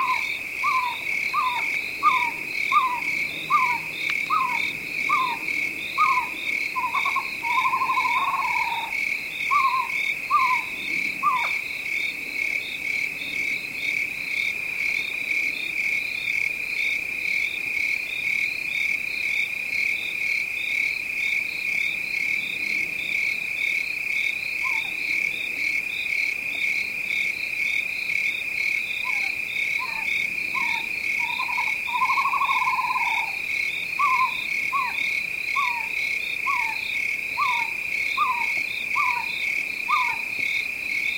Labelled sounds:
Western Screech Owl (Megascops kennicottii)
- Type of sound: alarm call
- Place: Angeles National Forest, Angeles Crest Highway mile 44.0, Los Angeles County, California, United States
- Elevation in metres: 1500
- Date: 2014-10-09 21:29
- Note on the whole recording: Initially heard calling naturally, but then I played a northern saw-whet owl recording and heard the sounds here in response. Habitat: north-facing slope with bigcone Douglas fir, canyon live oak, incense cedar, and California bay. Conditions: bright Moon two days past full, Temperature about 18 C, clear, calm. Equipment: Olympus LS-10 with a Sennheiser MKE-400 short shotgun microphone. Modifications to the file: cropped at the end and amplified by 10 dB